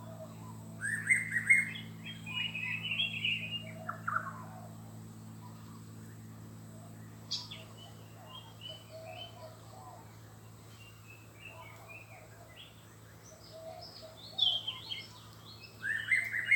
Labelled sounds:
Rainbow Pitta (Pitta iris)
- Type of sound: song